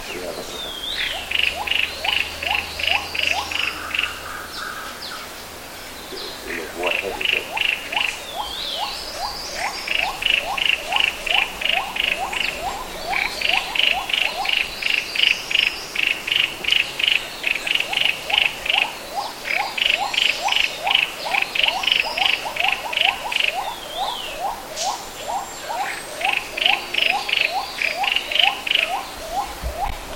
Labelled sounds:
Pale-faced Bulbul (Pycnonotus leucops)
- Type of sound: song
- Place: Mount Kinabalu, Jalan Kinabalu, Sabah, Malaysia
- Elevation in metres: 1800
- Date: 2015-08-26 10:00
- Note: Pale-faced Bulbul